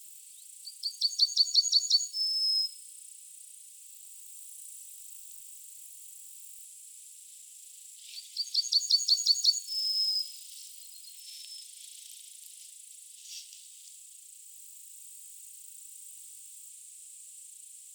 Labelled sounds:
Yellowhammer (Emberiza citrinella)
- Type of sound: song
- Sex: male
- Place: Gmina Białowieża (near Budy), hajnowski, podlaskie, Poland
- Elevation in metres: 160
- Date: 2016-07-16 15:00